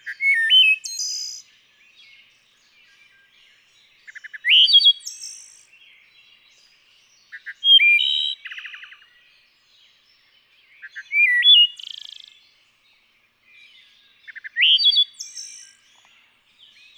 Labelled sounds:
Wood Thrush (Hylocichla mustelina)
- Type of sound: dawn song